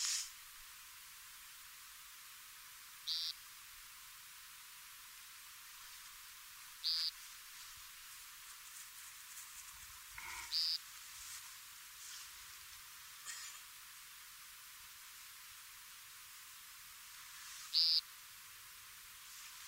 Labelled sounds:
American Woodcock (Scolopax minor)